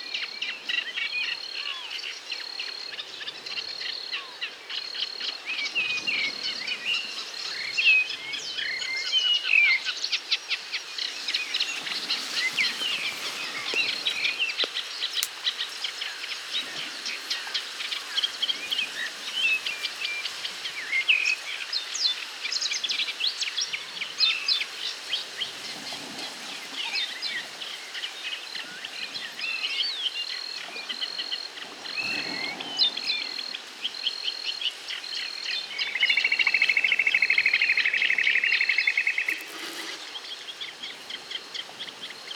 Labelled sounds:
Eurasian Reed Warbler (Acrocephalus scirpaceus)
- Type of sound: song